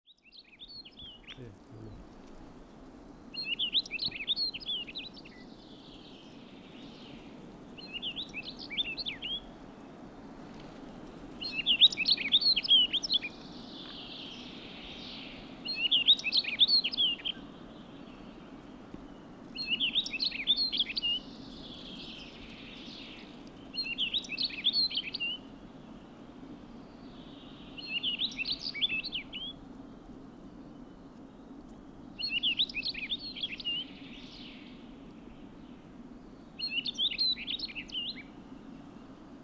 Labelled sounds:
Rustic Bunting (Emberiza rustica)
- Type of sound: song
- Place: Finland Lieksa, Pielisen Karjala, North Karelia, Finland
- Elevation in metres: 150
- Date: 2000-06-07 03:30